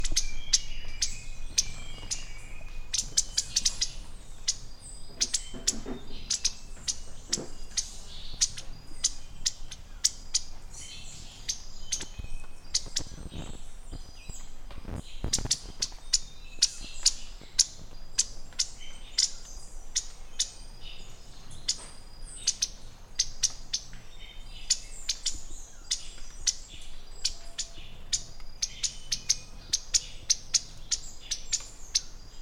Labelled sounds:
Dusky-faced Tanager (Mitrospingus cassinii)
- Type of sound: call
- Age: adult
- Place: Milpe Bird Sanctuary MCF., Ecuador
- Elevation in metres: 1200
- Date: 2022-08-02 11:00